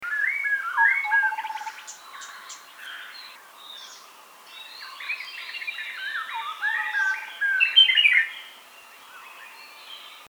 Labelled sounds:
Palani Laughingthrush (Montecincla fairbanki)
- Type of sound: song
- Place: above Deshadan Hotel, Munnar, Pallivasal, Idukki, Kerala, India
- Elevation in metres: 1700
- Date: 2016-02-05 06:35